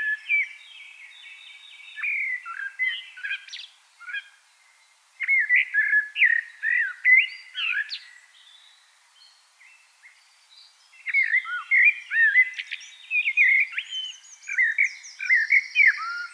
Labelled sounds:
Common Blackbird (Turdus merula)
- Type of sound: song